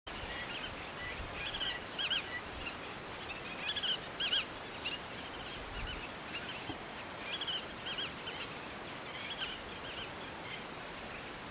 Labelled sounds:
Collared Pratincole (Glareola pratincola)
- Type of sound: flight call
- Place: brazo del este, sevilla, andalucía, Spain
- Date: 2015-05-12
- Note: El lugar consiste en una serie de plantaciones de arroz, canales de irrigación para éstas cubiertos de vegetación, praderas de almajo y eriales. En aquel momento los canales de riego aún no tenían agua porque no se había plantado aún el arroz, y a causa de la escasez de lluvias primaverales a penas había unos charcones de agua